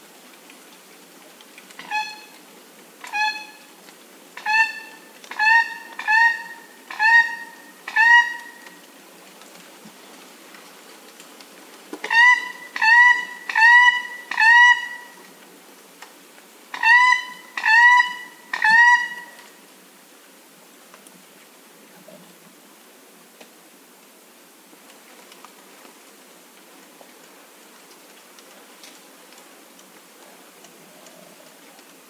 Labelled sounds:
Plate-billed Mountain Toucan (Andigena laminirostris)